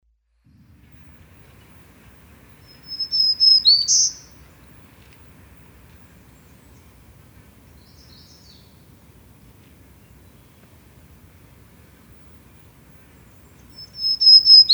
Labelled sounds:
Black-throated Green Warbler (Setophaga virens)
- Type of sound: song
- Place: Red Spruce Knob, Pocohantas Co., West Virginia, United States
- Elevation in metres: 1423
- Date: 2010-05-04 7:00